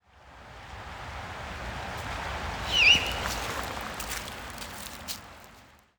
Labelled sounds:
Great Horned Owl (Bubo virginianus)
- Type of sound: begging call, flight call
- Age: juvenile
- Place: Old St Vrain Rd, Boulder Cty, CO, United States
- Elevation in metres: 1700
- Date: 2023-10-24 18:35
- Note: Second juvenile vocalization while flying by the other juvenile sitting on the rock ledge